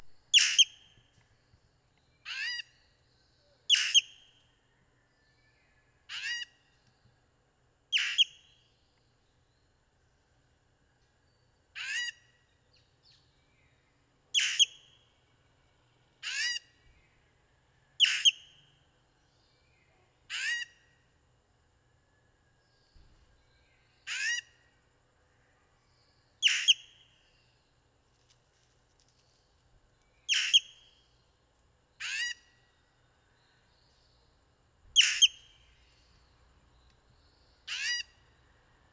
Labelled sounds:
Mexican Cacique (Cassiculus melanicterus)
- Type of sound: call
- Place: Crucecita, Santa María Huatulco, Oaxaca, Mexico
- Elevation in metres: 30
- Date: 2024-03-15 05:28